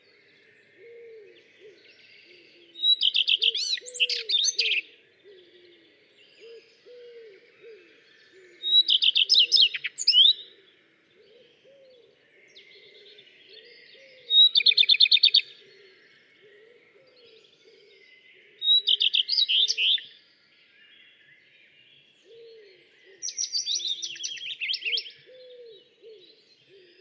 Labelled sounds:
Common Redstart (Phoenicurus phoenicurus)
- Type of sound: song
- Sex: male
- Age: adult
- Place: Chassey, Côte-d'Or, Bourgogne-Franche-Comté, France
- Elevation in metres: 320
- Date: 2021-04-21 07:39